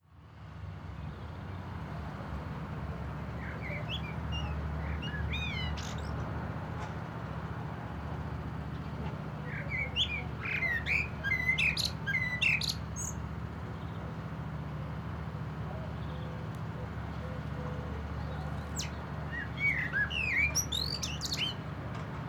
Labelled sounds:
Common Blackbird (Turdus merula)
- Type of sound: song
- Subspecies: merula
- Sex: male
- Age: adult
- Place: Hochdorf / Enz, Baden-Württemberg, Germany
- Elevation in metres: 360
- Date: 2022-03-16 11:05